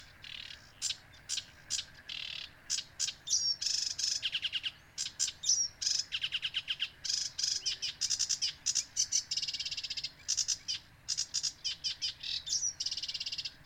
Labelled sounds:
Sedge Warbler (Acrocephalus schoenobaenus)
- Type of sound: song
- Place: Saint-Vigor-d'Ymonville, Seine-Maritime, Normandie, France
- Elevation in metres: 0
- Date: 2019-04-23 05:00
- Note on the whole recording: TascamDR05 and Wildtronics parabole